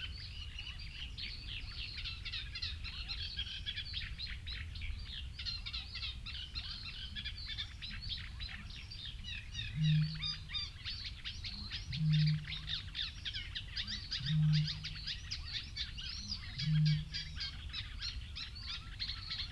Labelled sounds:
Eurasian Bittern (Botaurus stellaris)
- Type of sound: song